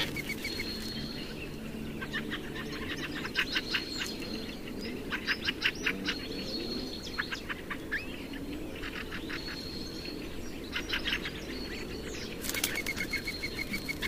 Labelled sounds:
Eurasian Collared Dove (Streptopelia decaocto)